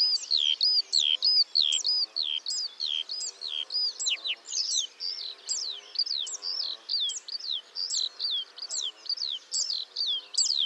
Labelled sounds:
Eurasian Skylark (Alauda arvensis)
- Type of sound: song